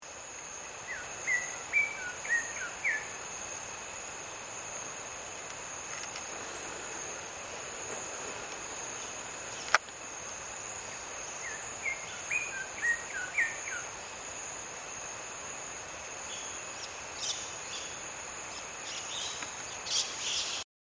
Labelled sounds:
Red-throated Ant Tanager (Habia fuscicauda)
- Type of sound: song
- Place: The Lodge at Pico Bonito, El Pino, Atlantida, Honduras
- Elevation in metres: 120
- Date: 2013-04-11 07:00